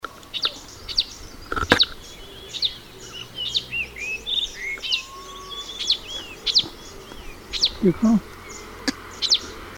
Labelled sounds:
Indian Nuthatch (Sitta castanea)
- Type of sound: call
- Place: ramghrh out skirt, India
- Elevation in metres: 2000
- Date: 2012-05-14